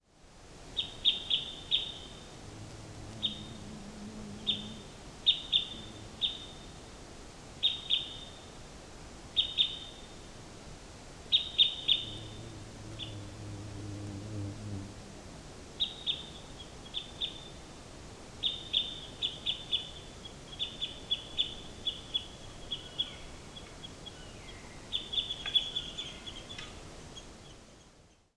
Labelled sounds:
Parrot Crossbill (Loxia pytyopsittacus)
- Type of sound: flight call
- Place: Styggrubba, Vilhelmina Municipality, Västerbottens län, Sweden
- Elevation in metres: 550
- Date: 2022-09-21 11:00